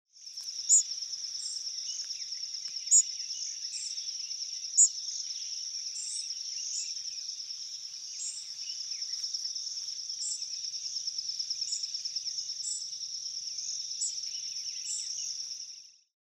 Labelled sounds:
African Grey Flycatcher (Melaenornis microrhynchus)
- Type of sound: call
- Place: Kilimanjaro Golf and Wildlife Estate, Usa River, Arusha, Tanzania
- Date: 2019-10-28 11:00
- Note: Calls of a juvenile bird